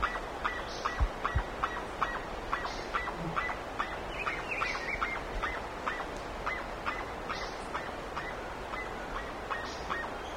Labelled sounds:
Cauca Guan (Penelope perspicax)
- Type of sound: call